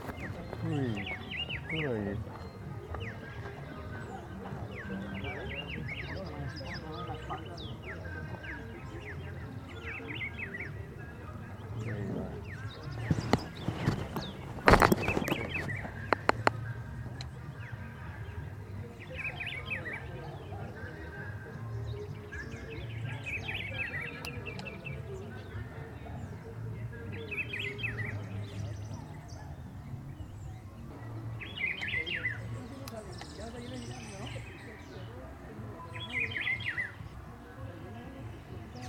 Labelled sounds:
Rufous-browed Peppershrike (Cyclarhis gujanensis)
- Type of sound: song
- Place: Colosó, Sucre, Colombia
- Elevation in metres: 120
- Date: 2016-12-04 9:50
- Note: Some interference spliced out